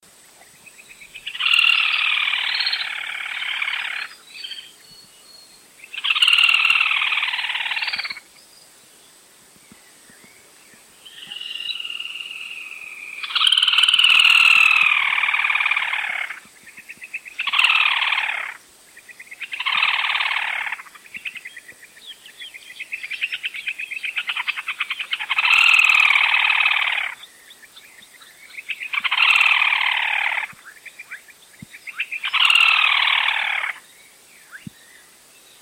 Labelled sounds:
Ruddy Crake (Laterallus ruber)
- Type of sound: call
- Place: El Negrito, Yoro, Honduras
- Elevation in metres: 240
- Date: 2014-05-15 16:30